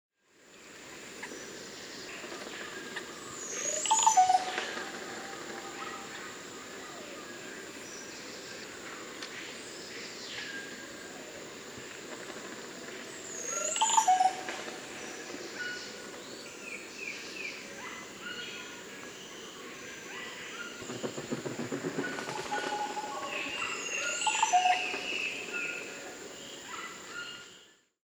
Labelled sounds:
Green Oropendola (Psarocolius viridis)
- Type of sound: song
- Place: Mozeskreek area, W Suriname, Suriname
- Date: 2014-03-14